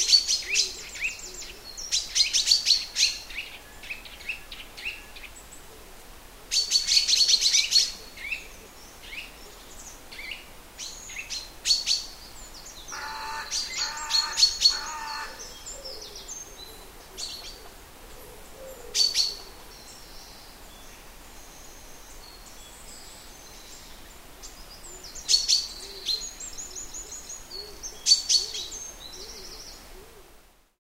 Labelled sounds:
Common Chaffinch (Fringilla coelebs)
- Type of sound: alarm call